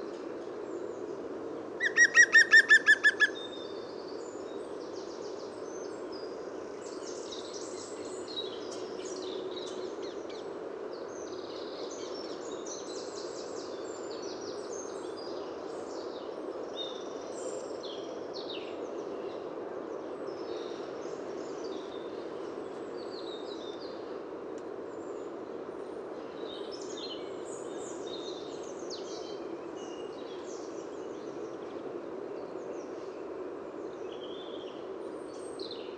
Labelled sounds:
European Green Woodpecker (Picus viridis)
- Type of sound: song